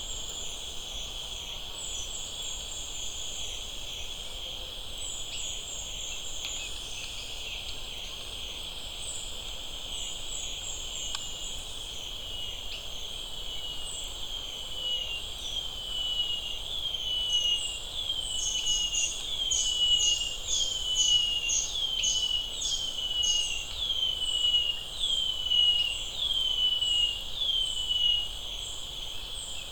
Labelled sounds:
Brown-headed Greenlet (Hylophilus brunneiceps)
- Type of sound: song